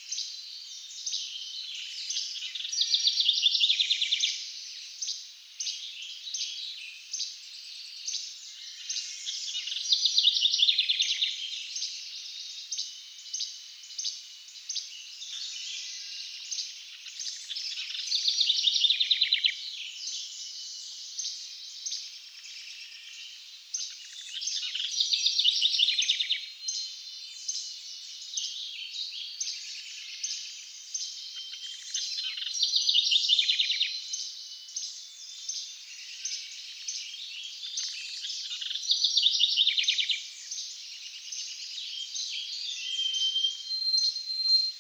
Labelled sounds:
House Wren (Troglodytes aedon)
- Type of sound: song